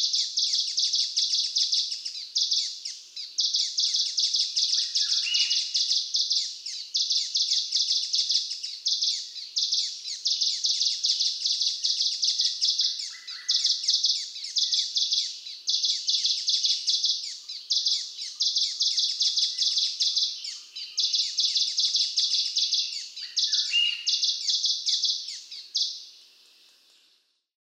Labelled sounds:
Chapin's Apalis (Apalis chapini)
- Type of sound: song